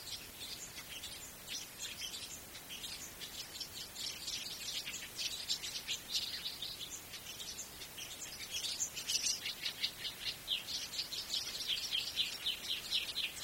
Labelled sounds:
Grey-breasted Spiderhunter (Arachnothera modesta)